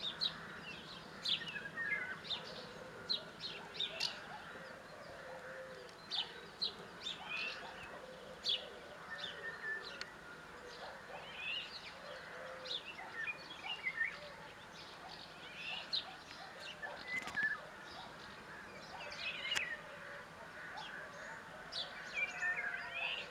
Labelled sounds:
Eurasian Golden Oriole (Oriolus oriolus)